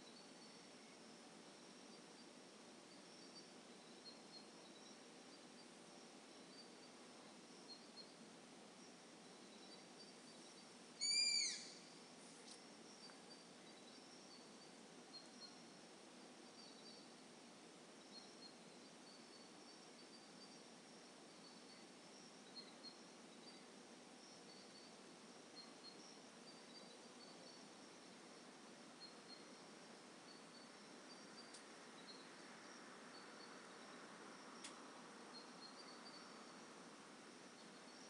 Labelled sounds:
Striped Owl (Asio clamator)
- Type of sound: song